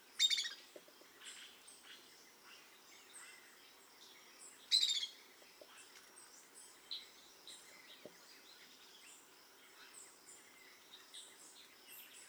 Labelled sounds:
Fork-tailed Tody-Tyrant (Hemitriccus furcatus)
- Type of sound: song